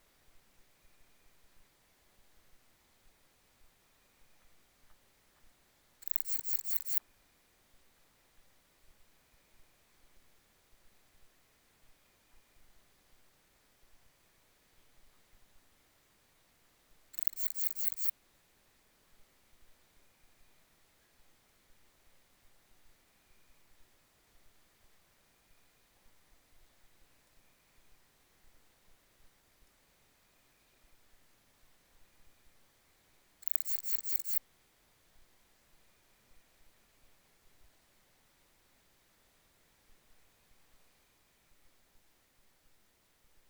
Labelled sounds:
Akarnanika Greek Bush-cricket (Parnassiana nigromarginata)
- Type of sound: calling song